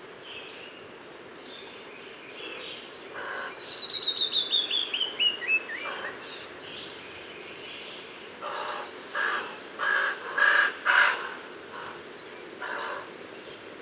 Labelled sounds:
Northern Raven (Corvus corax)